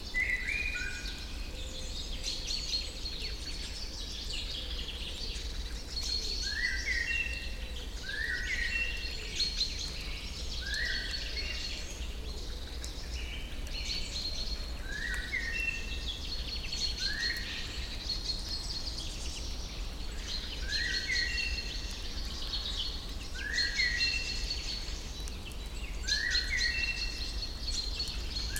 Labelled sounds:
Great Spotted Woodpecker (Dendrocopos major)
- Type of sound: dawn song, drumming
- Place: Panczarewo (near Kokalyane), Sofia, Sofia City Province, Bulgaria
- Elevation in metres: 700
- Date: 2021-03-06 07:30
- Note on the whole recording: Recorder: Zoom H4n Pro Editing: Audacity (sound normalized to -2dB)